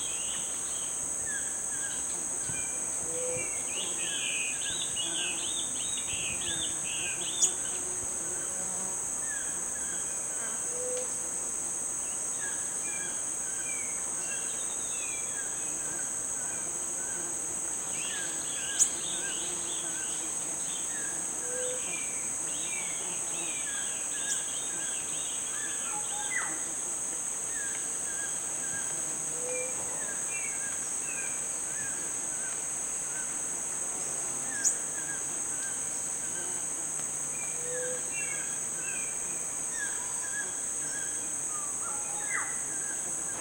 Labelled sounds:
Yellow-bellied Elaenia (Elaenia flavogaster)
- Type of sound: song